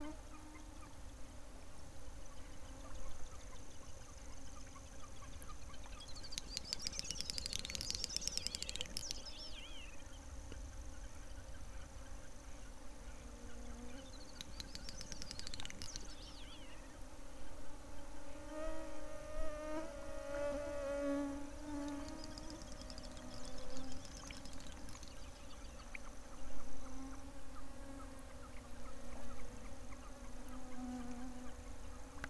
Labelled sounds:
Great Snipe (Gallinago media)
- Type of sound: song
- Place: Biebrza, Bagno Ławki (Ławki Swamp), Lower Biebrza Basin, Długa Luka, Poland
- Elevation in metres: 100
- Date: 2013-05-15 23:00